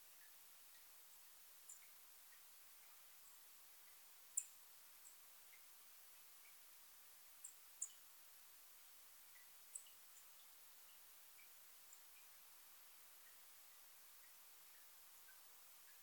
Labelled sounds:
Song Thrush (Turdus philomelos)
- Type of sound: nocturnal flight call
- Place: Garraf (near Vilanova i la Geltrú), Barcelona, Catalunya, Spain
- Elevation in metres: 20
- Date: 2020-03-30 05:30